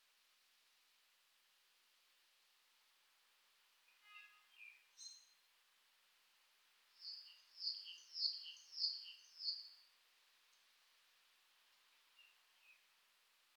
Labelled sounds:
Forest Wagtail (Dendronanthus indicus)
- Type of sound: song